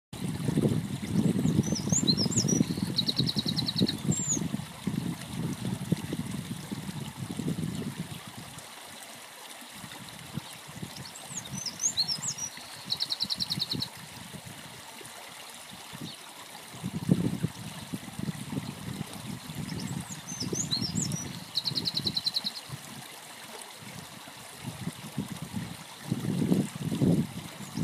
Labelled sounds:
Eurasian Wren (Troglodytes troglodytes)
- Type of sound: song
- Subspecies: zetlandicus
- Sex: male
- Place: Mill (near Quendale), Shetland Islands, Scotland, United Kingdom
- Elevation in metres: 10
- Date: 2017-04-02 10:27
- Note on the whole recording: Unmodified recording of male singing from low perch near mill